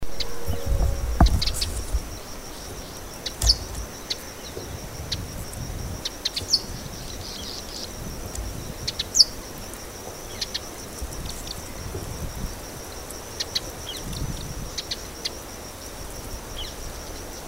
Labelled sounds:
Sind Sparrow (Passer pyrrhonotus)
- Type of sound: call
- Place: Sultanpur Bird Sanctuary, India
- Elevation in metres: 200
- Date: 2011-03-06
- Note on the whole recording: Four birds calling from a low tree in tall grass along the edge of the jheel